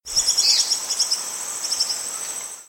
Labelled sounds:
Swallow-winged Puffbird (Chelidoptera tenebrosa)
- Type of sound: flight call
- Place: Roura, Montagne des Chevaux, French Guiana
- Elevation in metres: 110
- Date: 2019-06-09 15:30